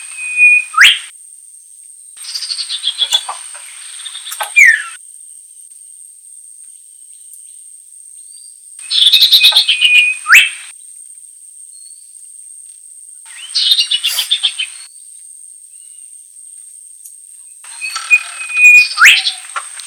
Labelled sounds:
Mangrove Whistler (Pachycephala cinerea)
- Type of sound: song
- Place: Sundarbans, South 24 Parganas, West Bengal, India
- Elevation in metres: 0
- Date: 2019-08-11 08:03
- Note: Same bird as in XC493697 XC493711